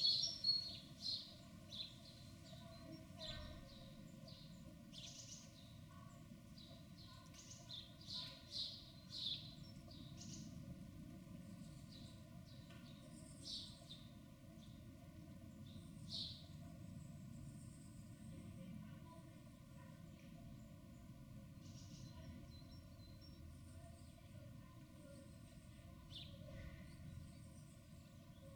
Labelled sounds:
House Sparrow (Passer domesticus)